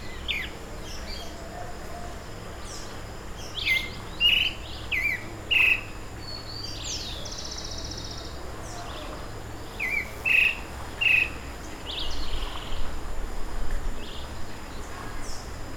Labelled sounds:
Creamy-bellied Thrush (Turdus amaurochalinus)
- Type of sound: song